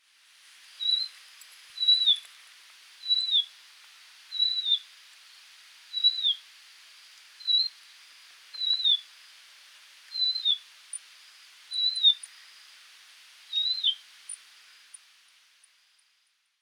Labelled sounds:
Siberian Rubythroat (Calliope calliope)
- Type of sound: call
- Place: Ban Na Khouay, Vientiane Prefecture, Laos
- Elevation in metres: 170
- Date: 2021-10-21 12:00